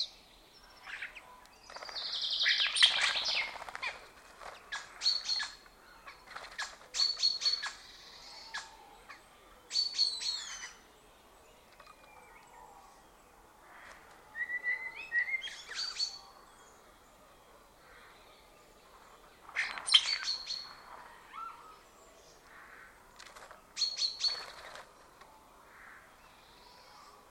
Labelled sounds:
Common Starling (Sturnus vulgaris)
- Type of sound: song